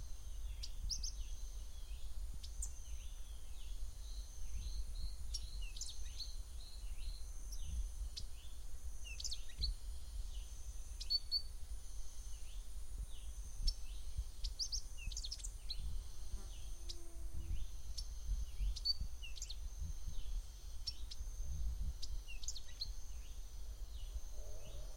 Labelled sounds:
White-vented Euphonia (Euphonia minuta)
- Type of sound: song